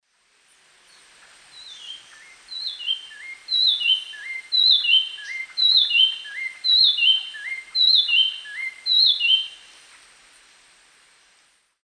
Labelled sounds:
Stripe-throated Wren (Cantorchilus leucopogon)
- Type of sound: song
- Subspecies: leucopogon
- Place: Esmeraldas: Playa de Oro, village and vicinity, Río Santiago, Ecuador
- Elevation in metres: 100
- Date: 1997-11-25